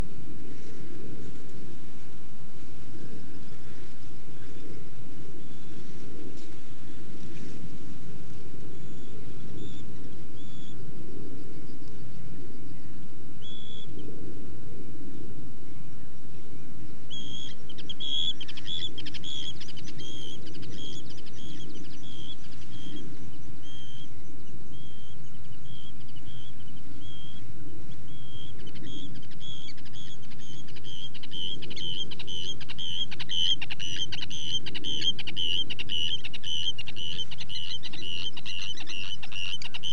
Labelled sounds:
Arctic Tern (Sterna paradisaea)
- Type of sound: flight call
- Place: Carne, Wexford, County Wexford, Ireland
- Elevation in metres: 0
- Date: 2022-07-02 07:30